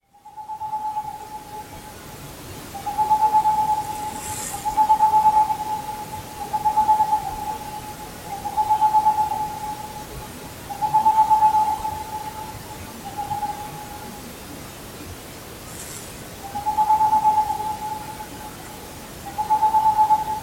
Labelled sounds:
Boreal Owl (Aegolius funereus)
- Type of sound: song
- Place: Gmina Platerówka (near Przylasek), lubański, Województwo dolnośląskie, Poland
- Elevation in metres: 340
- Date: 2015-02-22 03:00